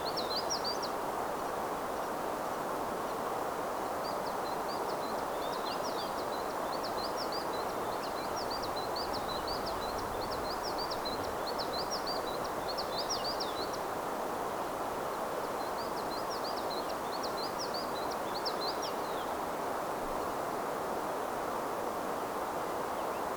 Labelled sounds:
Common Chiffchaff (Phylloscopus collybita)
- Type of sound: song